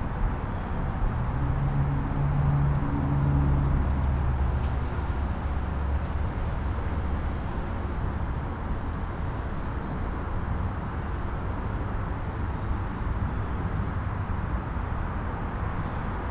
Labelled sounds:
Anaxipha exigua
- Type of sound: calling song